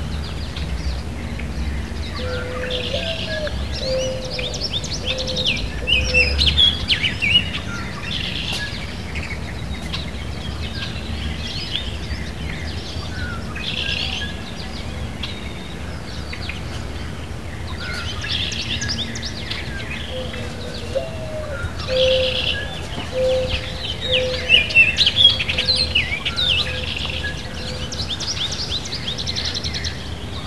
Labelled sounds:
Orchard Oriole (Icterus spurius)
- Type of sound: song